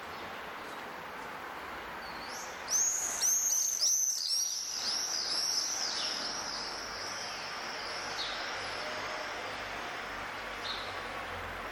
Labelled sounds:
Common Swift (Apus apus)
- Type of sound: flight call
- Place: Valencia city, Comunidad Valenciana, Spain
- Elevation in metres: 10
- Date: 2020-04-15 07:44
- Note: flock of flying birds. Recorded in the city